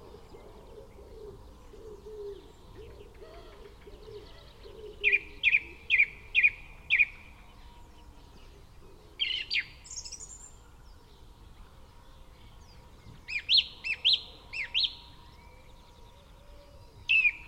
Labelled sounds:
Song Thrush (Turdus philomelos)
- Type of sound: song